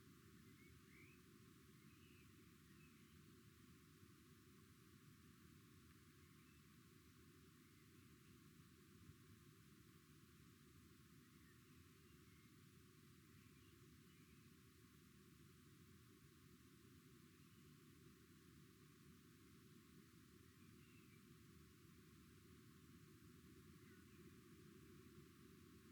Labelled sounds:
Common Blackbird (Turdus merula)
- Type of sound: dawn song